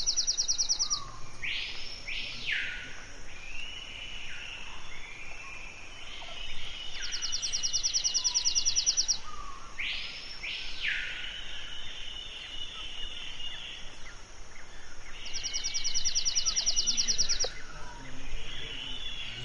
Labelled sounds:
Tooth-billed Wren (Odontorchilus cinereus)
- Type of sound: song